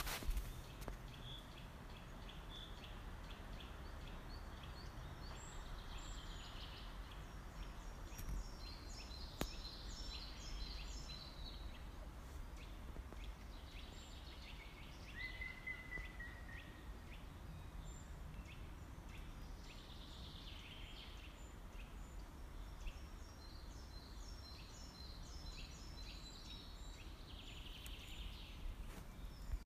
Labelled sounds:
Red-breasted Flycatcher (Ficedula parva)
- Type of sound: song
- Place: Chvalčov, Kroměříž, Zlínský kraj, Czech Republic
- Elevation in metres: 550
- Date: 2017-05-08 12:30